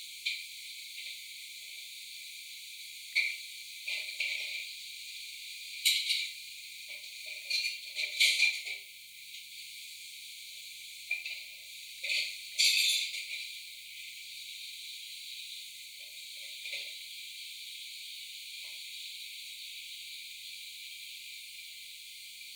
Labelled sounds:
Cyprian Plump Bush-cricket (Isophya mavromoustakisi)
- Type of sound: calling song